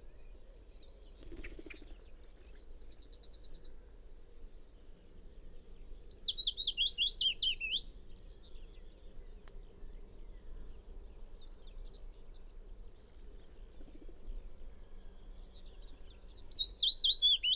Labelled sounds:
Willow Warbler (Phylloscopus trochilus)
- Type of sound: song